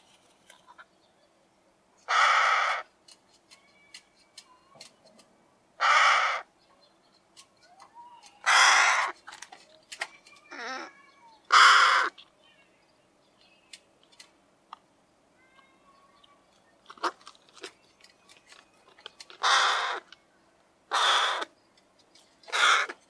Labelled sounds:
Hooded Crow (Corvus cornix)